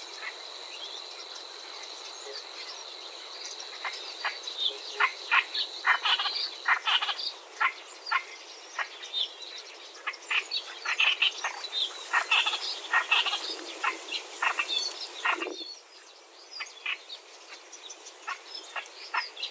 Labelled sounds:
Clamorous Reed Warbler (Acrocephalus stentoreus)
- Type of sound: song